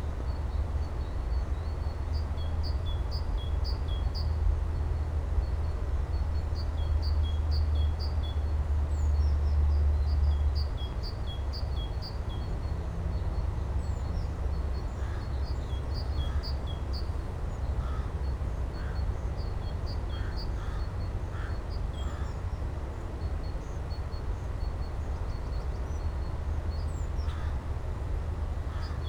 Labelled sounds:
Great Tit (Parus major)
- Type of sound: song